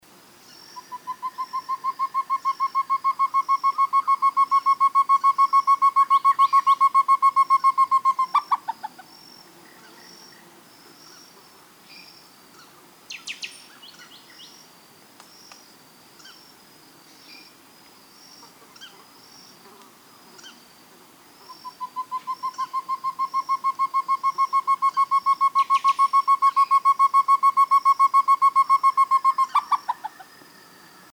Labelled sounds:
Short-tailed Antthrush (Chamaeza campanisona)
- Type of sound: song
- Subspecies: campanisona
- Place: Parque Estadual Intervales. Barra Grande, Brazil
- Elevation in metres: 800
- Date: 2002-08-12 10:16
- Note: Secondary montane forest